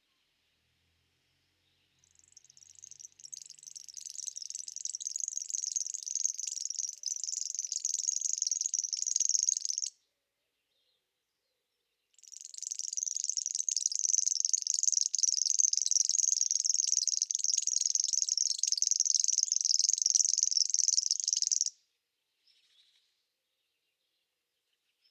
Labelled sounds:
Common Grasshopper Warbler (Locustella naevia)